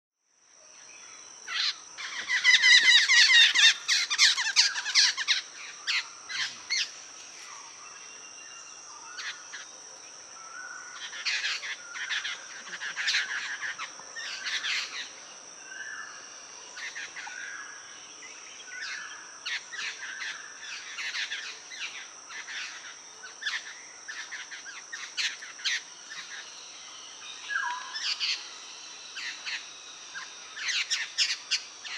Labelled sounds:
Orange-billed Babbler (Argya rufescens)
- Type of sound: call
- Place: Kitulgala village area, Sri Lanka
- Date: 2016-03-21 6:30